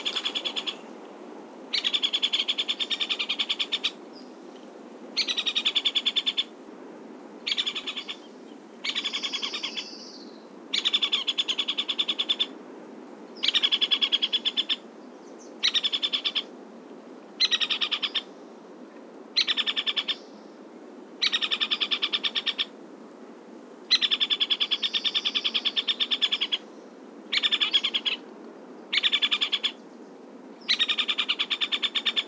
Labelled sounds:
Hairy Woodpecker (Leuconotopicus villosus)
- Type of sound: call